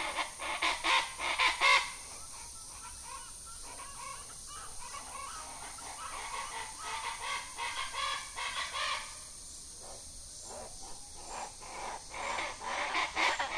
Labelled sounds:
Chestnut-winged Chachalaca (Ortalis garrula)